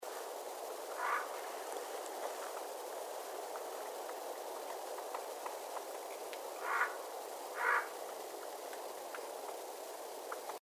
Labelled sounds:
Northern Raven (Corvus corax)
- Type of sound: call
- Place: Cerro San Felipe, Oaxaca, Mexico
- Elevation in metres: 2900
- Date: 2015-01-27 12:00
- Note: Natural vocalizations from unseen bird (perched?) in pine-oak-dougfir forest